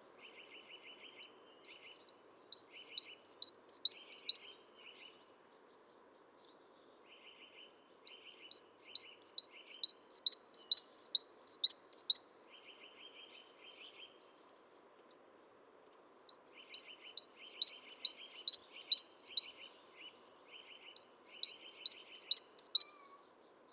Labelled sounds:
Great Tit (Parus major)
- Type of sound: song